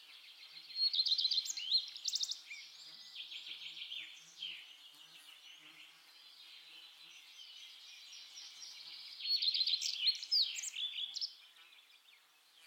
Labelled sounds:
Common Redstart (Phoenicurus phoenicurus)
- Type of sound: song
- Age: adult
- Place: Snieznik Massif, Kłodzko County, Lower Silesian Voivodeship, Poland
- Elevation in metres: 1200
- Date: 2023-06-22 10:50
- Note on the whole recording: spruce forest, a lot of dead trees